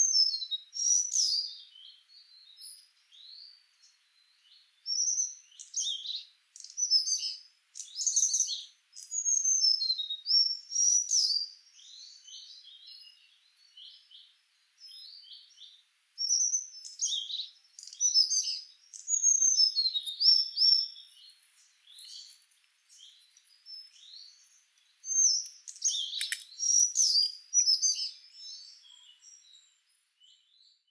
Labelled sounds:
White-gorgeted Flycatcher (Anthipes monileger)
- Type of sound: song